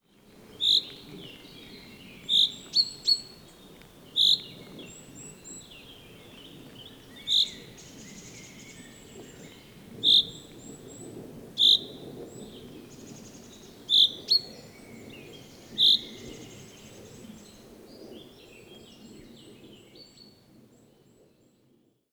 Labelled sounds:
Common Chaffinch (Fringilla coelebs)
- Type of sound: call, rain call
- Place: Bannwald Bärlochkar, Baden-Württemberg, Germany
- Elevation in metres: 750
- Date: 2017-05-20 11:52
- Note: High-pass filter 500 Hz 6 dB